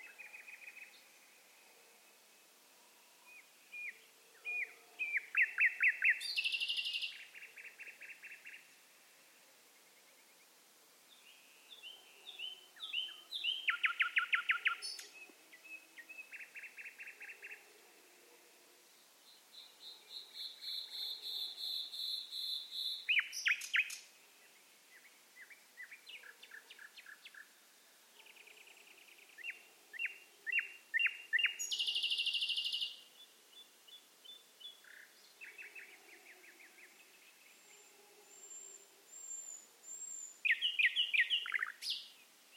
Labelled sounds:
Common Nightingale (Luscinia megarhynchos)
- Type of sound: song